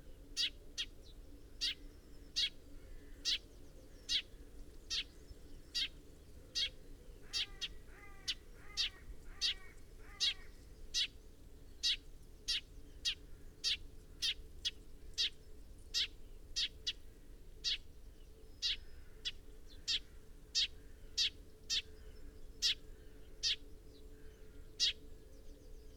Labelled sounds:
Eurasian Tree Sparrow (Passer montanus)
- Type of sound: call